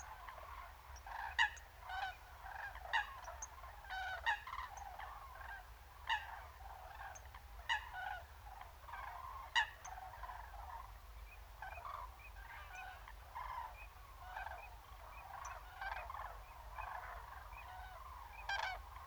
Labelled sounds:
Common Crane (Grus grus)
- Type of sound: flight call